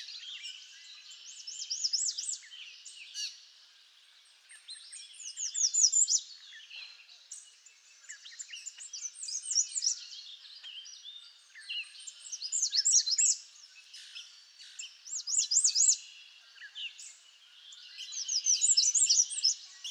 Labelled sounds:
American Redstart (Setophaga ruticilla)
- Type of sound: subsong